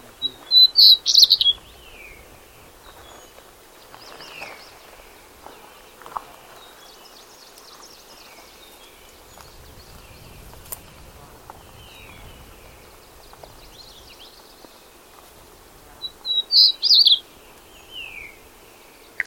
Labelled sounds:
White-bellied Redstart (Luscinia phaenicuroides)
- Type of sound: song